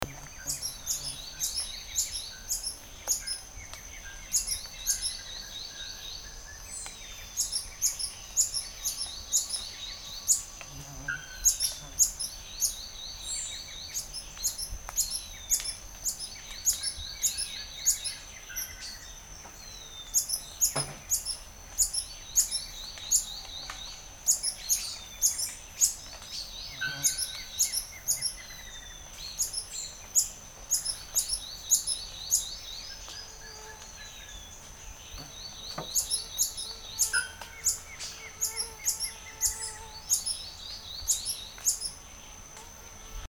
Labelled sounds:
Versicolored Emerald (Chrysuronia versicolor)
- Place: RPPN Volta Velha - Sede, Brazil
- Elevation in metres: 10
- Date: 2021-01-11 16:30